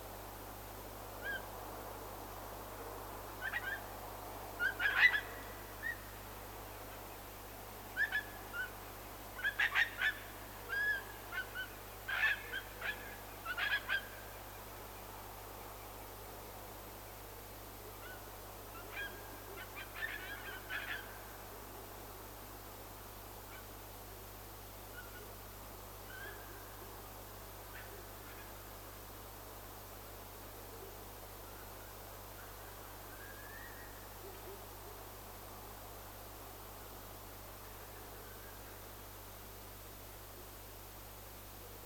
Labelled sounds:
Eurasian Curlew (Numenius arquata)
- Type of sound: nocturnal flight call